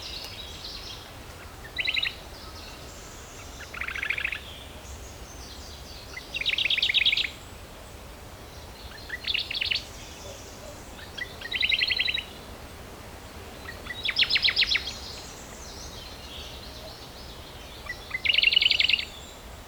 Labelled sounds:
Radde's Warbler (Phylloscopus schwarzi)
- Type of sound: song